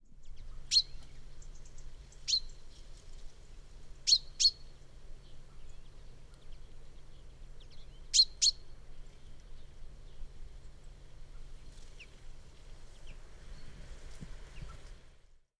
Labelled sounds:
Common Chaffinch (Fringilla coelebs)
- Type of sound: call
- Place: Sylt, Schleswig-Holstein, Germany
- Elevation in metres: 0
- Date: 2016-10-23 12:30